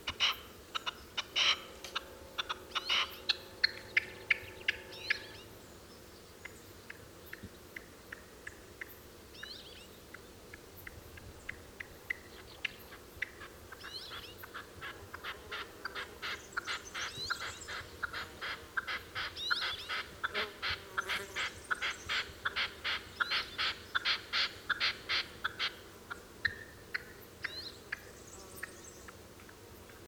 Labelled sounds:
Red-legged Partridge (Alectoris rufa)
- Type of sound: song